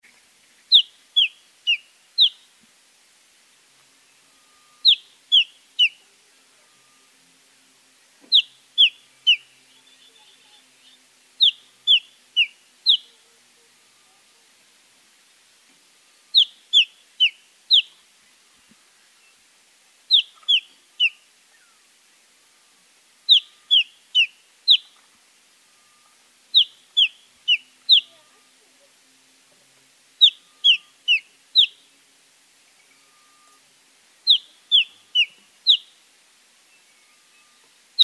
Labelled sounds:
Scarlet-chested Sunbird (Chalcomitra senegalensis)
- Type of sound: song
- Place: Mjejane Private Game Reserve, Hectorspruit, Mpumalanga, South Africa
- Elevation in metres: 220
- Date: 2017-07-05 09:00
- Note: The very simple whistled song of this species. A male perched about 10 m up in a tall woodland tree